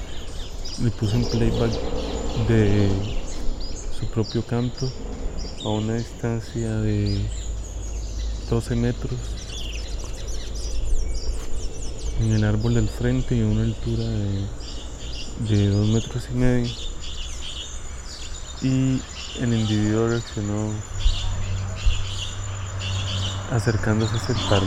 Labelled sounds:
Scaly-breasted Hummingbird (Phaeochroa cuvierii)
- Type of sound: song